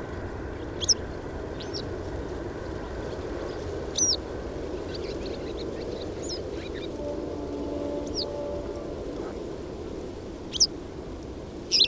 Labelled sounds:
Western Yellow Wagtail (Motacilla flava)